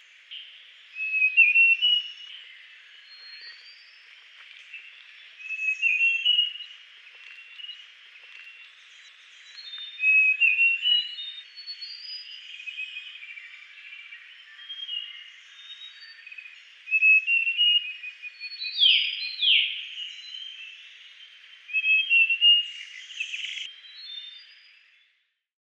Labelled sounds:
Large Niltava (Niltava grandis)
- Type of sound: song